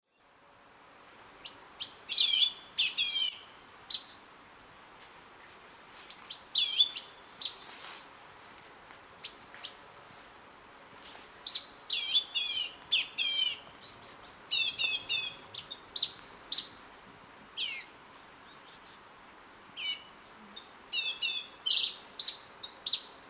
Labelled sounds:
Orange-bellied Euphonia (Euphonia xanthogaster)
- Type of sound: song
- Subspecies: quitensis
- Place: Cotopaxi: Las Palmas-La Chala, Ecuador
- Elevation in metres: 1700
- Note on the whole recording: Moore et al. 2013: Bird Sounds of Ecuador DVD 2 males and 1 female (with imitations of Ornate Flycatcher, Golden-crowned Flycatcher and others)